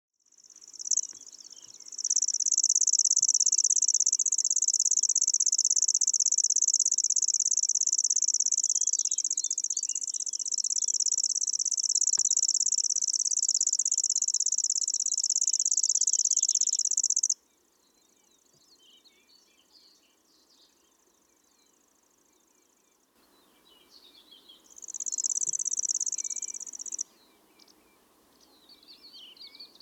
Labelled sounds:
Lanceolated Warbler (Locustella lanceolata)
- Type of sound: song
- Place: Kiritappu area, Hokkaido, Japan
- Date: 2015-06-02 17:00